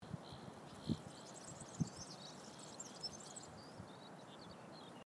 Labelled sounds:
European Serin (Serinus serinus)
- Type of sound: song
- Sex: male
- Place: Virkie, Shetland Islands, Scotland, United Kingdom
- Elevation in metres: 10
- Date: 2020-05-25 09:30
- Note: Song from vagrant in small garden, singing from line of willows